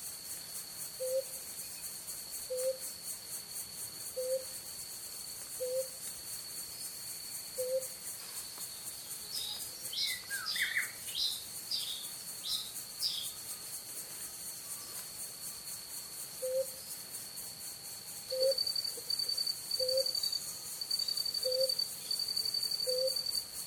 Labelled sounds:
Blue Ground Dove (Claravis pretiosa)
- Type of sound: song
- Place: Parque Estadual Altamiro de Moura Pacheco, Goianápolis, Goiás, Brazil
- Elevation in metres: 800
- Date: 2023-02-05 6:24